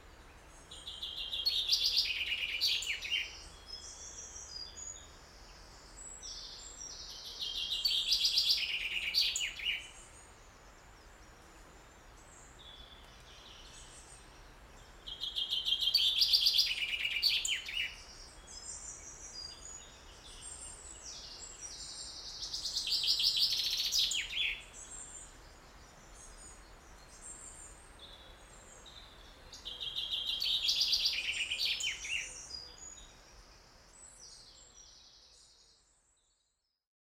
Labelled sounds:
Common Chaffinch (Fringilla coelebs)
- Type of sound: song